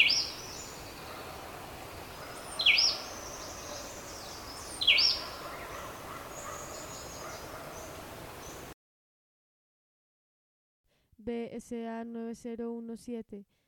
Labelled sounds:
Grey-breasted Wood Wren (Henicorhina leucophrys)